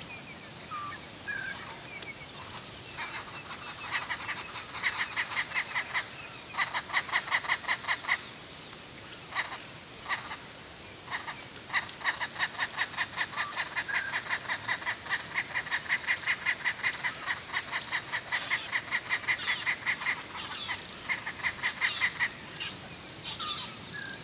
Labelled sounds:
Arrow-marked Babbler (Turdoides jardineii)
- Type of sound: call